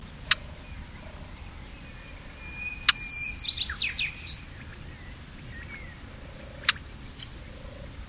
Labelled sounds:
Subalpine Warbler (Sylvia cantillans)
- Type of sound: call
- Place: Sidi Yahya, Morocco
- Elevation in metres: 400
- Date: 2012-04-26 06:00